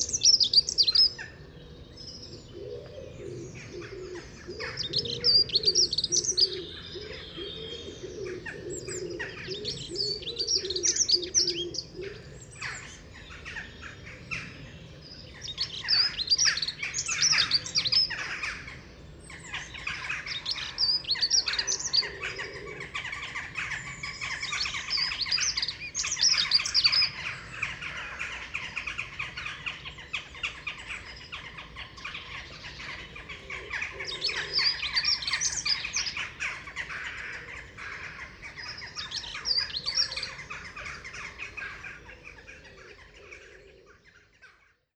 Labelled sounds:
Dunnock (Prunella modularis)
- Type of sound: song